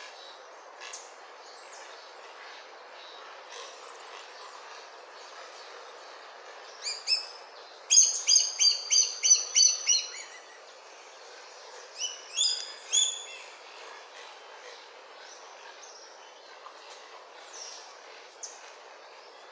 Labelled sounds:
Common Black Hawk (Buteogallus anthracinus)
- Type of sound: song